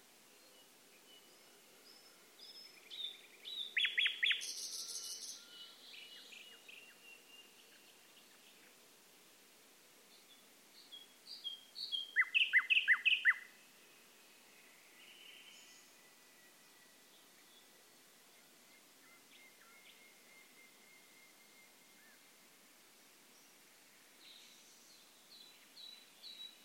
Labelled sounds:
Common Nightingale (Luscinia megarhynchos)
- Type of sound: song